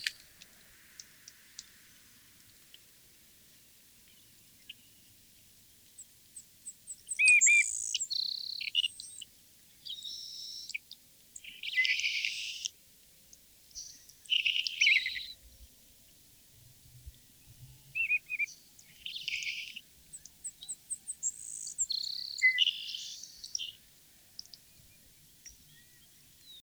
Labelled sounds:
Saltmarsh Sparrow (Ammospiza caudacuta)
- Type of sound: song